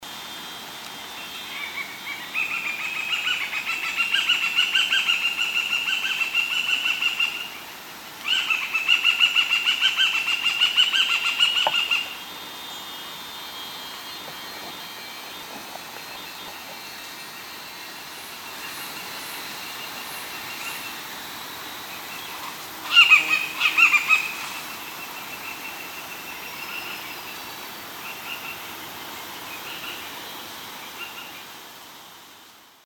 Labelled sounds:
Roadside Hawk (Rupornis magnirostris)
- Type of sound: song
- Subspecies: magniplumis
- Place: Teresopolis. Alto da Posse, Brazil
- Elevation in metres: 1300
- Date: 2001-03-13 08:39
- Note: Two (possibly three) birds circling above montane forest